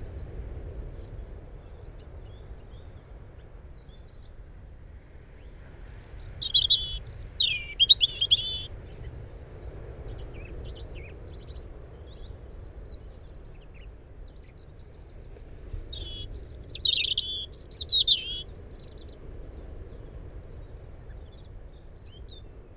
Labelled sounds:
European Robin (Erithacus rubecula)
- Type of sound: song